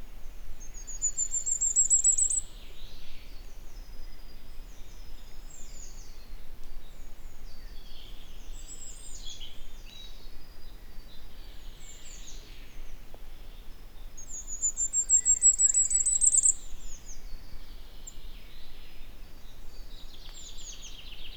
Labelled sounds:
Common Firecrest (Regulus ignicapilla)
- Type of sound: song